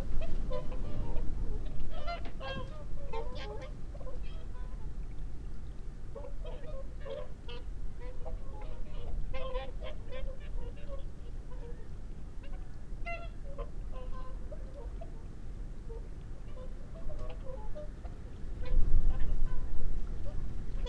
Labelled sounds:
Whooper Swan (Cygnus cygnus)